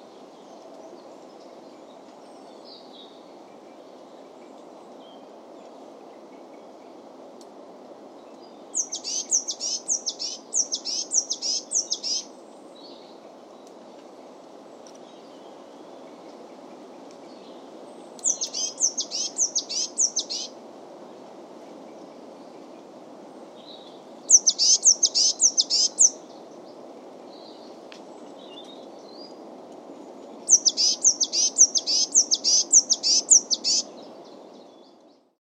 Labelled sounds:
Coal Tit (Periparus ater)
- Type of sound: song